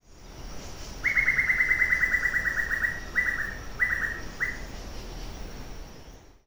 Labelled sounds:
Short-tailed Antthrush (Chamaeza campanisona)
- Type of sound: alarm call
- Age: adult
- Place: Minas Kue, Ybycuí, Paraguarí, Paraguay
- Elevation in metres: 110
- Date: 2023-10-26 10:00